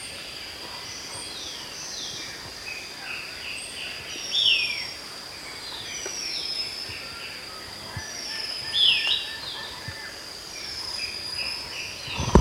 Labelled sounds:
Euler's Flycatcher (Lathrotriccus euleri)
- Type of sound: dawn song